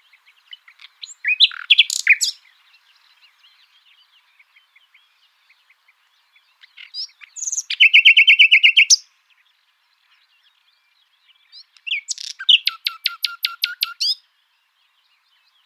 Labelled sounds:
Common Nightingale (Luscinia megarhynchos)
- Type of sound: song